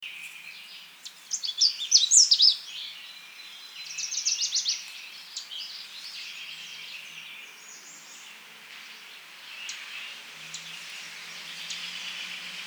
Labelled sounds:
Canada Warbler (Cardellina canadensis)
- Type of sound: call, song
- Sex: male
- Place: Elsen's Hill, DuPage County, Illinois, United States
- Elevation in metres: 240
- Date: 2017-05-22 07:14